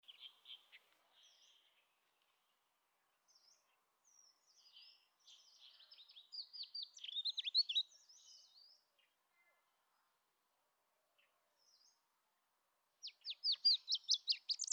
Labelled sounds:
Yellow-browed Warbler (Phylloscopus inornatus)
- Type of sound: song
- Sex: male
- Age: adult
- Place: Century Park, Shanghai, Pudong, China
- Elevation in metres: 10
- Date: 2023-04-15 07:18
- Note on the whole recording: Pallas's Leaf Warbler sung first, Yellow-browed Warbler drove away the pallas's Leaf Warbler at last